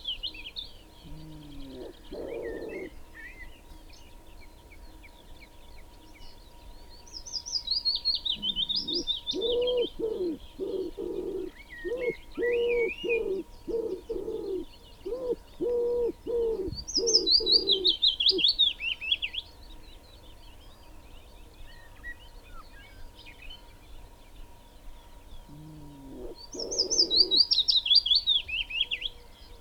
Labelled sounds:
Willow Warbler (Phylloscopus trochilus)
- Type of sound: song